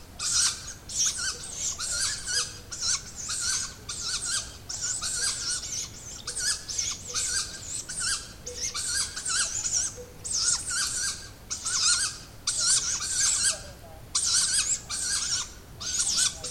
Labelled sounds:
Tawny Owl (Strix aluco)
- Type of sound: begging call
- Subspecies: aluco
- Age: juvenile
- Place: Pusztavacs, községháza (near Pusztavacs), Dabas District, Pest County, Hungary
- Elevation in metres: 130
- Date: 2019-05-25 23:30
- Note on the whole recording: No modification. 4 fledglings were making begging calls in the churchyard